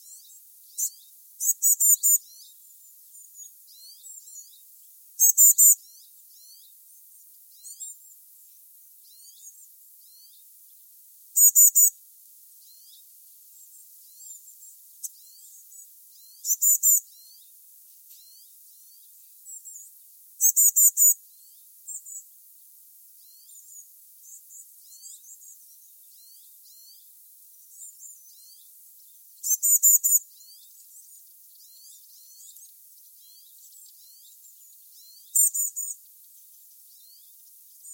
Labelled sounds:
Coal Tit (Periparus ater)
- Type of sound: call